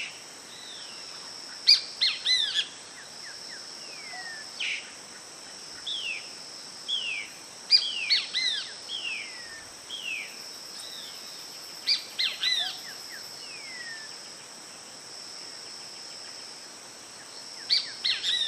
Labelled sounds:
Great Kiskadee (Pitangus sulphuratus)
- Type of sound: call